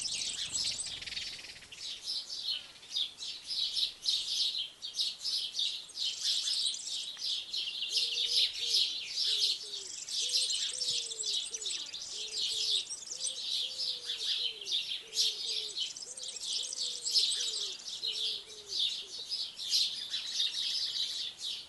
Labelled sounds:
House Sparrow (Passer domesticus)